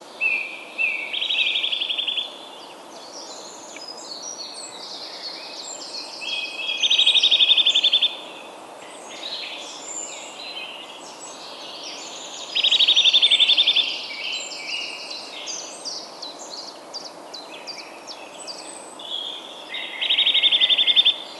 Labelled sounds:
Eurasian Nuthatch (Sitta europaea)
- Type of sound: call, song
- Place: Siebentischwald, Augsburg, Bavarian Swabia, Bavaria, Germany
- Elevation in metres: 500
- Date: 2014-03-30 08:00